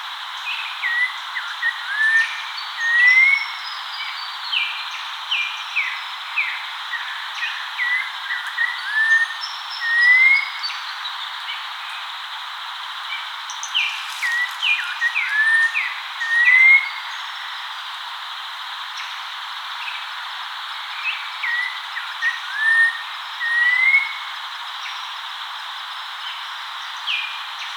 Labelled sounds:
Tanzanian Illadopsis (Illadopsis distans)